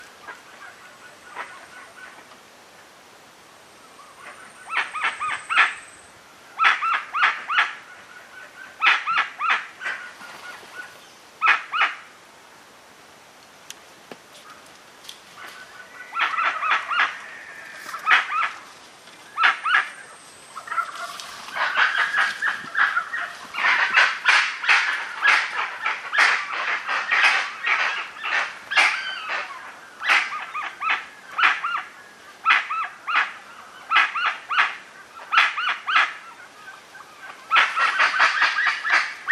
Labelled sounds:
Yungas Guan (Penelope bridgesi)
- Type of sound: call, drumming
- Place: San Antonio, Jujuy, Argentina
- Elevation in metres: 1700
- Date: 2016-07-30 10:30
- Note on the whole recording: Grupo numeroso y bullanguero. Aproximadamente 12 individuos